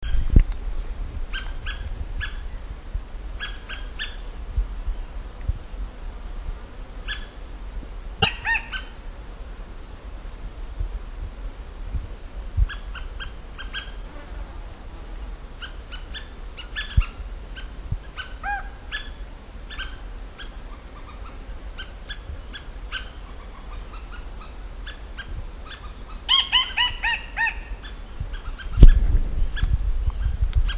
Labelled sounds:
Spot-tailed Sparrowhawk (Accipiter trinotatus)
- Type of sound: call
- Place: Gunung Rorekautimbu, Central Sulawesi, Indonesia
- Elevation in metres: 2300
- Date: 2009-12-07